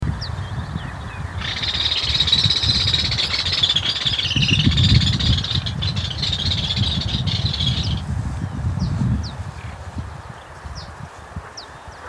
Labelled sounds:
Bogota Rail (Rallus semiplumbeus)
- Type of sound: song
- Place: Gravilleras de Siechia (Municipio de Guasca), Cundinamarca, Colombia
- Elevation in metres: 2600
- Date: 2014-03-02 04:00